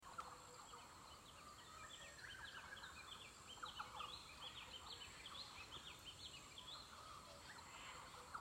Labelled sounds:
Fairy Gerygone (Gerygone palpebrosa)
- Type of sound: dawn song
- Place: Lakefield, Cook Shire, Queensland, Australia
- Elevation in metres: 10
- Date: 2022-09-27 06:00